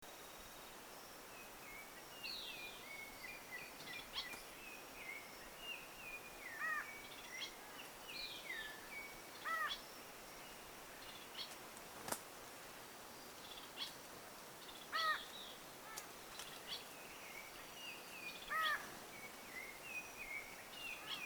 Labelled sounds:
Variable Antshrike (Thamnophilus caerulescens)
- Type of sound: call
- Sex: female
- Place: Divino, Minas Gerais, Brazil
- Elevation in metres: 650
- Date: 2013-12-01 10:00